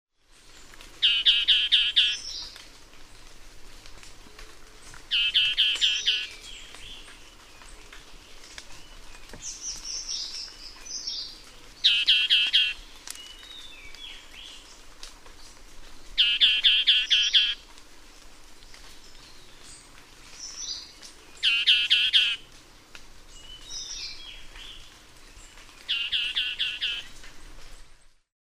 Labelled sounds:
Mangrove Vireo (Vireo pallens)
- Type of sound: song
- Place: PN Tikal, Petén, Guatemala
- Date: 2024-02-19 07:00